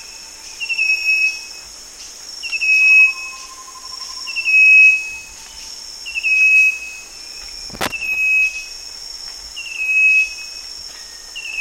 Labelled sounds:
Striped Wren-Babbler (Kenopia striata)
- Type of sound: song